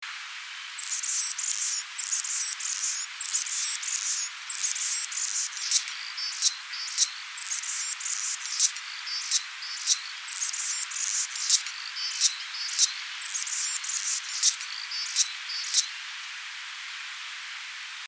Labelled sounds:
Anna's Hummingbird (Calypte anna)
- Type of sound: song
- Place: 2310 North Wygant Street, North Portland, Multnomah County, Oregon, United States
- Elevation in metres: 60
- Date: 2020-05-09 10:38